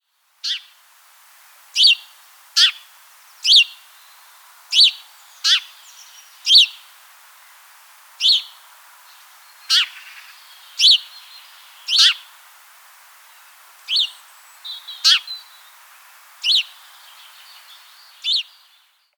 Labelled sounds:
House Sparrow (Passer domesticus)
- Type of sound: call, song
- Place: Levanger, Nord-Trøndelag, Norway
- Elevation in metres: 60
- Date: 2015-04-19 07:00